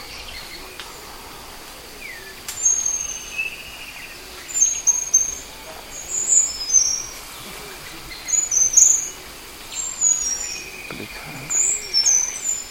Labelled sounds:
Damar Flycatcher (Ficedula henrici)
- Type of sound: song
- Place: Damar Island, Southwest Maluku, Indonesia
- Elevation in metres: 320
- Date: 2014-10-16 08:00